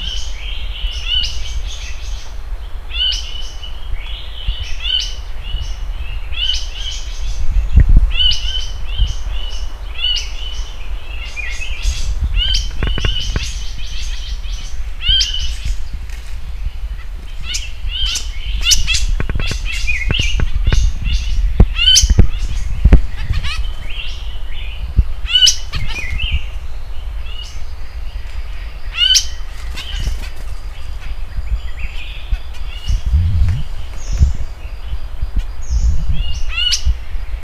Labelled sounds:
Olive Bulbul (Iole viridescens)
- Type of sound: call